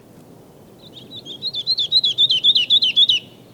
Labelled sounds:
Painted Whitestart (Myioborus pictus)
- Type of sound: song
- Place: Prescott National Forest (near Prescott), Yavapai County, Arizona, United States
- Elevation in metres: 1900
- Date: 2014-03-29 17:00
- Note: Singing from high elevation riparian area with Aspens